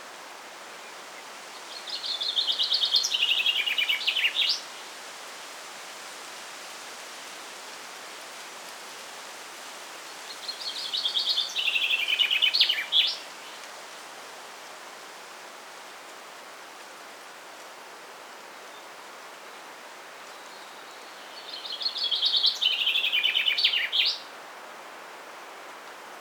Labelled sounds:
Common Chaffinch (Fringilla coelebs)
- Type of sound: song